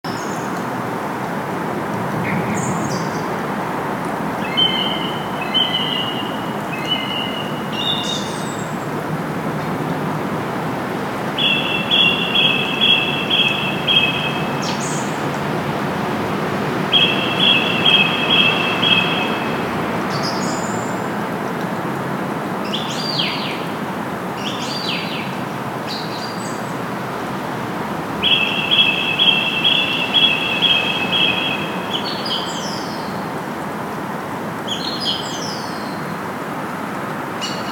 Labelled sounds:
Song Thrush (Turdus philomelos)
- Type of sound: song
- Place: Kensington, London, England, United Kingdom
- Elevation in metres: 20
- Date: 2014-02-05 07:00
- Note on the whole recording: ID please. Not seen. Sings very loudly every morning Jan-Feb 2014. Same note repeated about 6 times then variable melody. Any ideas?